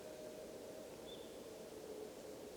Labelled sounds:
Little Ringed Plover (Charadrius dubius)
- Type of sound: nocturnal flight call
- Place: Avignon, Vaucluse, Provence-Alpes-Côte d'Azur, France
- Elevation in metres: 20
- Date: 2020-04-07 03:00